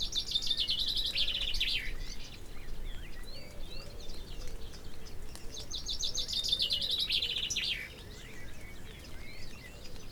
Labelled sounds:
Common Chaffinch (Fringilla coelebs)
- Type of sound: song